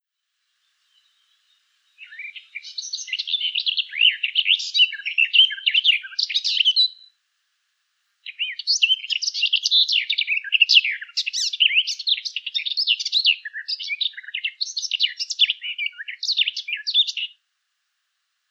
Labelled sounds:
Garden Warbler (Sylvia borin)
- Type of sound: song
- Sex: male
- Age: adult
- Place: Čížkov, Plzeň-jih, Plzeňský kraj, Czech Republic
- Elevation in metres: 600
- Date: 2020-06-27 13:30